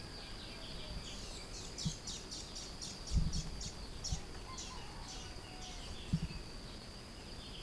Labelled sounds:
Cardinal Myzomela (Myzomela cardinalis)
- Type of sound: flight call
- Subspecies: cardinalis
- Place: Enfitanna, Vanuatu
- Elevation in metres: 440
- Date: 2020-10-09 05:00